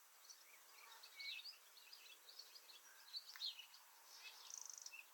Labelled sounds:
Barn Swallow (Hirundo rustica)
- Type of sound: call
- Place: Arrondissement Mechelen (near Puurs-Sint-Amands), Antwerpen, Vlaams Gewest, Belgium
- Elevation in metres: 0
- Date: 2022-06-29 07:30